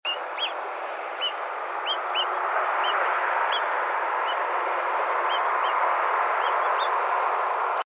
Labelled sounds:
Great Rosefinch (Carpodacus rubicilla)
- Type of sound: flight call
- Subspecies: severtzovi
- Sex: male
- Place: Balang Shan Pass, Sichuan, China
- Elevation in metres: 4360
- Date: 2013-05-29 10:15
- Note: [Unfortunately this cut is spoiled by traffic noise] Male flying off